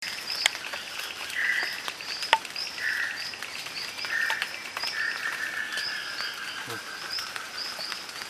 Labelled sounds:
Tataupa Tinamou (Crypturellus tataupa)
- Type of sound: song
- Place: Siderópolis, Santa Catarina, Brazil
- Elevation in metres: 110
- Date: 2011-10-01 17:00